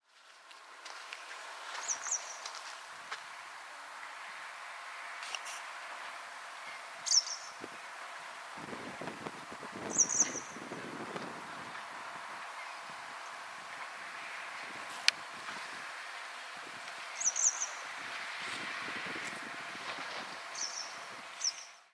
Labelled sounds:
Western Yellow Wagtail (Motacilla flava)
- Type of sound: call, song
- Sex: male
- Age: adult
- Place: Chatanga, Taymyrsky Dolgano-Nenetsky District, Krasnoyarsk Krai, Russian Federation
- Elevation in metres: 50
- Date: 2015-07-09 10:30